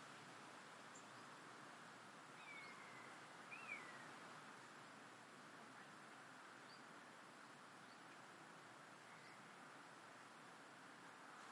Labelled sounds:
Common Buzzard (Buteo buteo)
- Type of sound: flight call